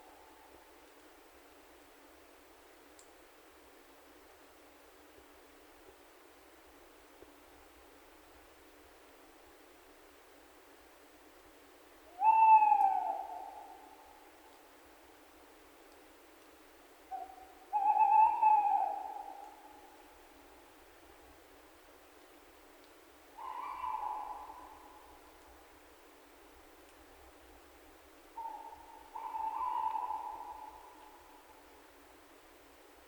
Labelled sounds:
Tawny Owl (Strix aluco)